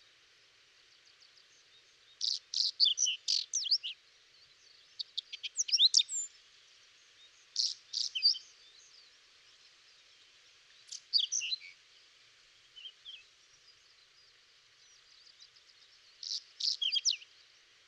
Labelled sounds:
Whinchat (Saxicola rubetra)
- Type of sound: song